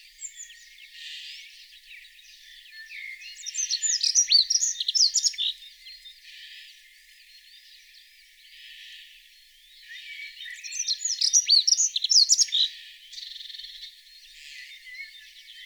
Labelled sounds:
Dunnock (Prunella modularis)
- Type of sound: song